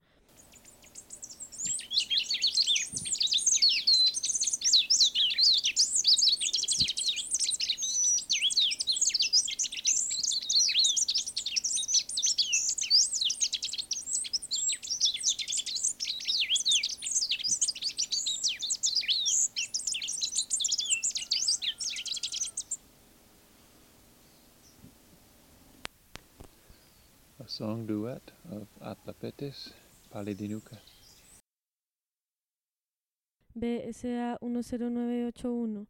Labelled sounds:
Pale-naped Brushfinch (Atlapetes pallidinucha)
- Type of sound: duet
- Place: Cundinamarca, Tabio, Finca Agua Caliente, 1Km al oeste de Tabio, Colombia
- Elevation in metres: 2600
- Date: 1992-12-30